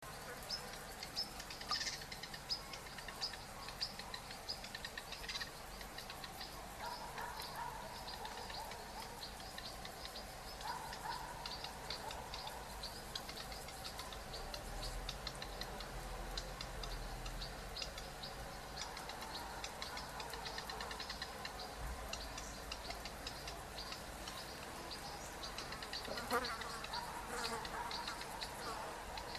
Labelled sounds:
Black Redstart (Phoenicurus ochruros)
- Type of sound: call
- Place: Briteiros (Santo Estêvão), Guimarães, Braga, Portugal
- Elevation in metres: 130
- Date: 2019-09-14 17:24